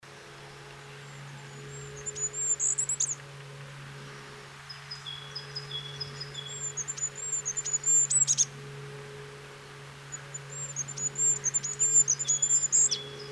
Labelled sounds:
Goldcrest (Regulus regulus)
- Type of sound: song
- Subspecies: regulus
- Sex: male
- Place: Łomianki (near Łomianki Dolne), Warsaw West County, Masovian Voivodeship, Poland
- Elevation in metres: 70
- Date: 2013-04-11 13:00
- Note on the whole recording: Lonely male on passage, very unusual habitat for the bird - Willow/Poplar riverside flooded forest